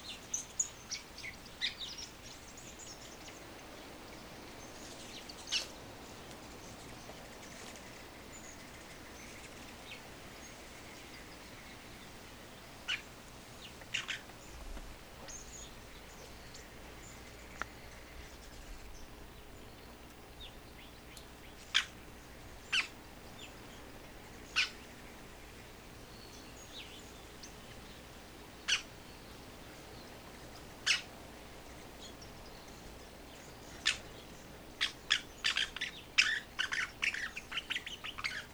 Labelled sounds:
Canyon Towhee (Melozone fusca)